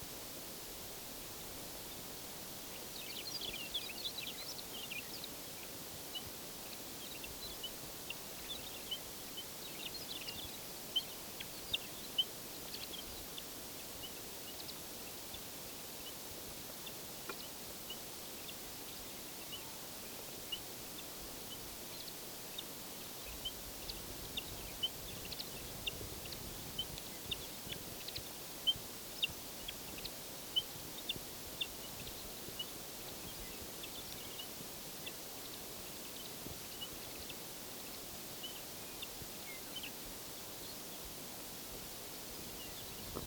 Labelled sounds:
Thick-billed Longspur (Rhynchophanes mccownii)
- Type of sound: call, song
- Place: Kevin Rim, Toole County, Montana, United States
- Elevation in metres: 1200
- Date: 2017-04-23 15:32